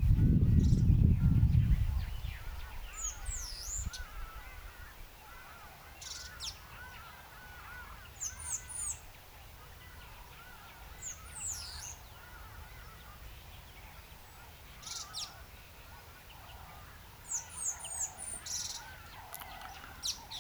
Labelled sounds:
Fiscal Flycatcher (Melaenornis silens)
- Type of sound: call